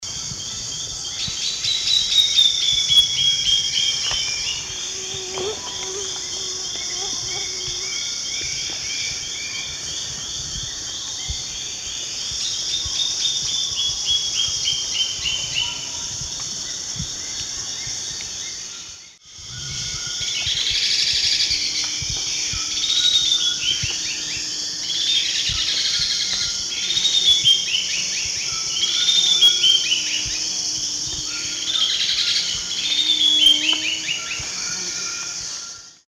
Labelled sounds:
Black-tailed Leaftosser (Sclerurus caudacutus)
- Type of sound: song
- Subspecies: brunneus
- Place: Sucumbíos: 'Sacha Lodge', n bank Río Napo, Ecuador
- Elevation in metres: 230
- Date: 2003-04-08 06:40